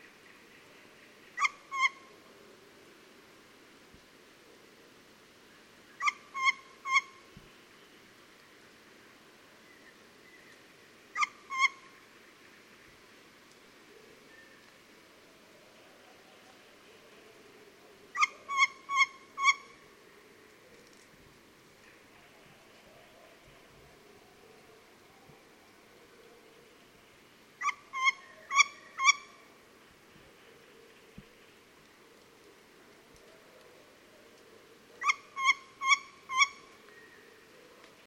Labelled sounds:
Tawny Owl (Strix aluco)
- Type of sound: call